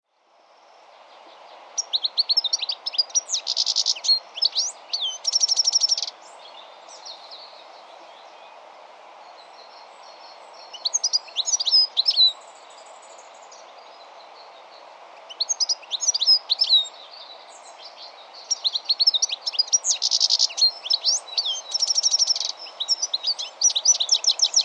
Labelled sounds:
European Goldfinch (Carduelis carduelis)
- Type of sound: song
- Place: Beira do Umia, Pontearnelas, Galicia, Spain
- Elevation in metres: 10
- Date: 2022-04-02 18:30